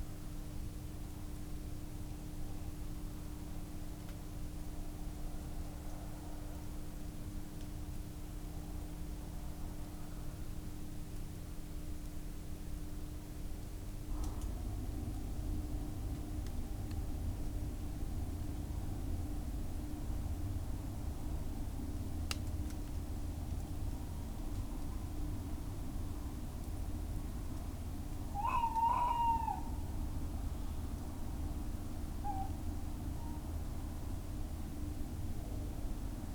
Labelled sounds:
Tawny Owl (Strix aluco)
- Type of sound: call